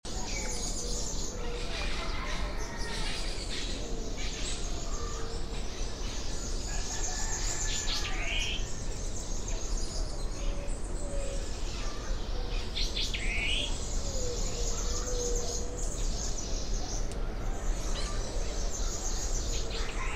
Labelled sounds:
San Andres Vireo (Vireo caribaeus)
- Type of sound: song
- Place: Big Pond, San Andres isla, Colombia
- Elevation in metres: 50
- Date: 2016-04-20 07:00